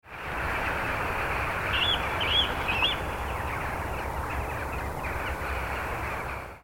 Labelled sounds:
Water Rail (Rallus aquaticus)
- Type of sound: call
- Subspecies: aquaticus
- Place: Send, Surrey, England, United Kingdom